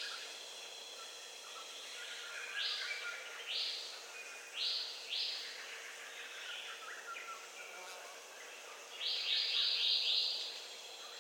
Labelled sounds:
Purple-headed Starling (Hylopsar purpureiceps)
- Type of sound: call